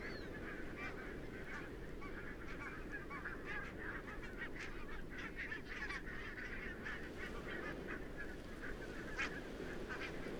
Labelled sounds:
Barnacle Goose (Branta leucopsis)